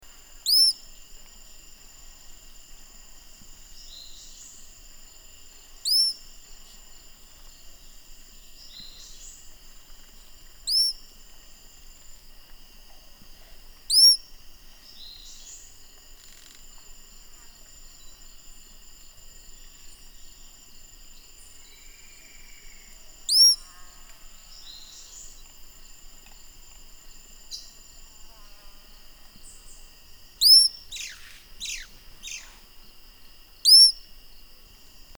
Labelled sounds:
White-browed Purpletuft (Iodopleura isabellae)
- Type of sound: call
- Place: Mitu, Vaupes, Colombia
- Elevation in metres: 190
- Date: 2011-06-12 07:00